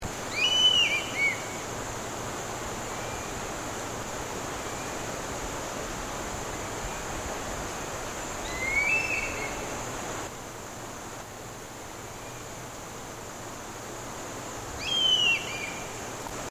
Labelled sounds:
Philippine Serpent Eagle (Spilornis holospilus)
- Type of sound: song
- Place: Negros; Mt. Canlaon, Philippines
- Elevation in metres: 850
- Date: 2010-04-29
- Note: Previously published on AVoCet as AV10740. Certainty: 100%. ID determined by: not specifically indicated; recordist normally sees birds recorded and indicates if any question; distinctive in area. GPS: estimate from Google Earth. could be calls